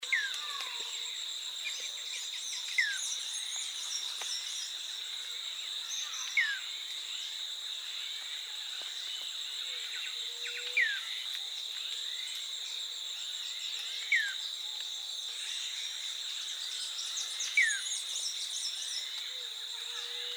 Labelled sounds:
Large Elaenia (Elaenia spectabilis)
- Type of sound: call
- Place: Quebrada Upaquihua, San Martin dept., Peru
- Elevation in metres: 420
- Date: 2013-06-18 08:00
- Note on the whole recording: Natural vocalizations from an unseen bird about 4m up in acacia-like tree in deciduous woodland near clearing